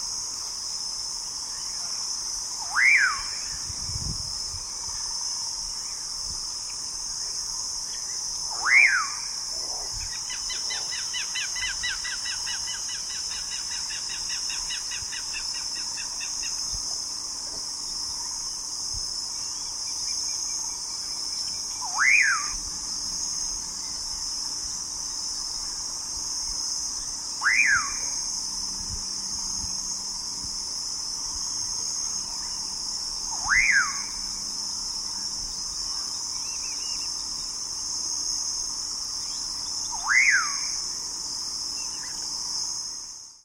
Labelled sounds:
Pauraque (Nyctidromus albicollis)
- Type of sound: song